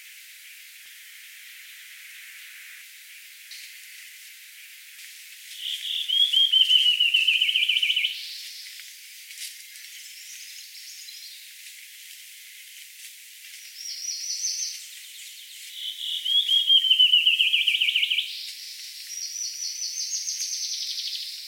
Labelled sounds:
Stripe-throated Jery (Neomixis striatigula)
- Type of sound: song